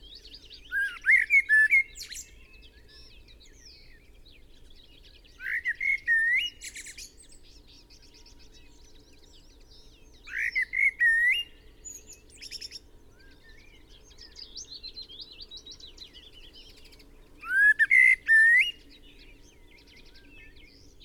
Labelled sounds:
Common Blackbird (Turdus merula)
- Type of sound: song